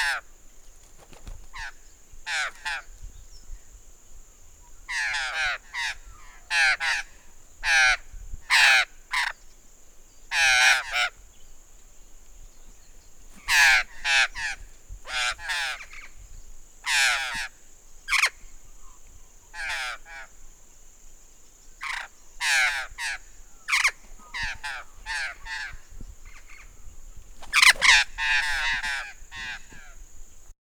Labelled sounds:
Australian Magpie (Gymnorhina tibicen)